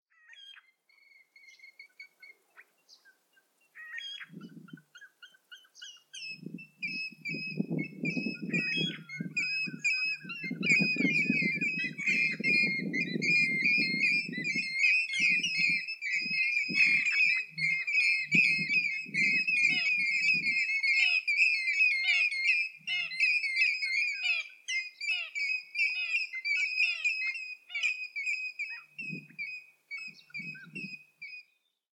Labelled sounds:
African Grey Hornbill (Lophoceros nasutus)
- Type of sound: call
- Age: adult
- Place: Pomfret (near Bray), Bophirima, North West, South Africa
- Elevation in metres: 1000
- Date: 2022-04-12 12:30
- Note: Calling from large tree